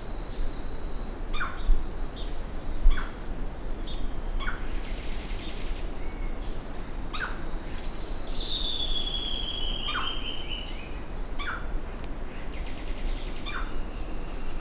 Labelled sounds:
Stresemann's Bristlefront (Merulaxis stresemanni)
- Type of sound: call